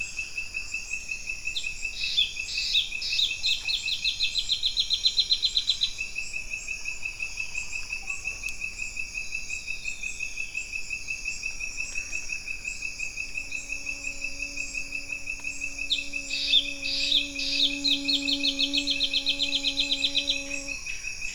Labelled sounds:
Striated Antbird (Drymophila devillei)
- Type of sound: song
- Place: CICRA, PE, Peru
- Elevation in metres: 350
- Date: 2007-10-18 06:04
- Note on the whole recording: Habitat: Bamboo. Weather: Cool, cloudy. Perch height: 8m. Distance to observer: 4m. Id-ed by: Voice+sight. Sex of main vocalizer: M. Number vocalizing: 1